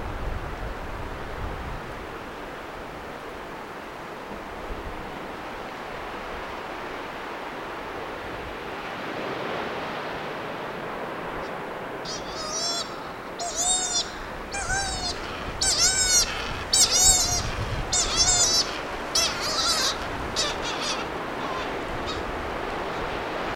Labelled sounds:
Pink-footed Shearwater (Ardenna creatopus)
- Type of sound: call